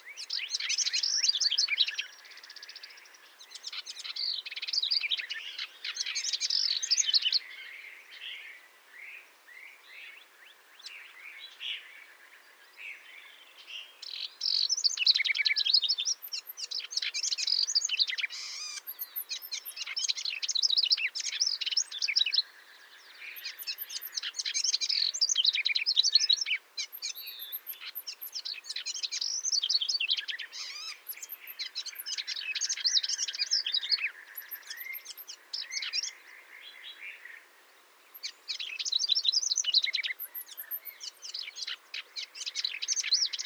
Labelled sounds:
House Wren (Troglodytes aedon)